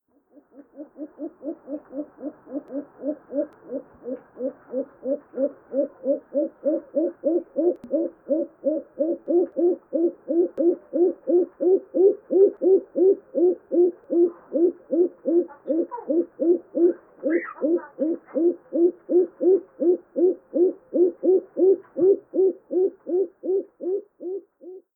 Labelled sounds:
Speckled Pigeon (Columba guinea)
- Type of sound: call
- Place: Klerksdorp, Southern DC, North West, South Africa
- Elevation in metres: 1300
- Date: 2019-09-05 10:00
- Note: Sound made by bird sitting on nest in gutter on our house